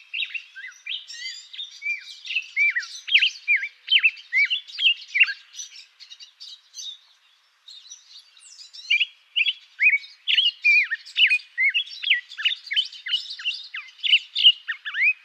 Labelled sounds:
Black-headed Grosbeak (Pheucticus melanocephalus)